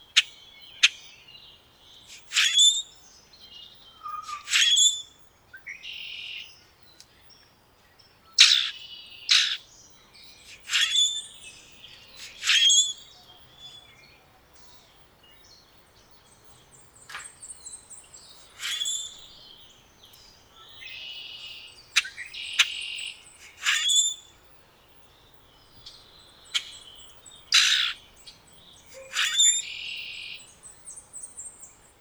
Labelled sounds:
Common Grackle (Quiscalus quiscula)